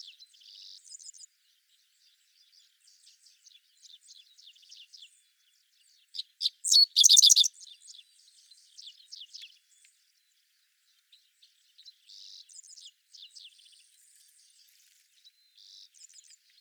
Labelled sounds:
Dickcissel (Spiza americana)
- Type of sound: song